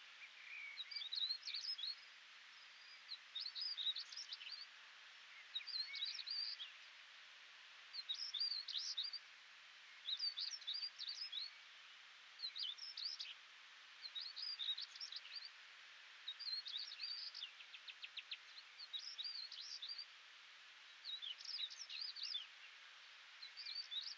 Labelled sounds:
European Stonechat (Saxicola rubicola)
- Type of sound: song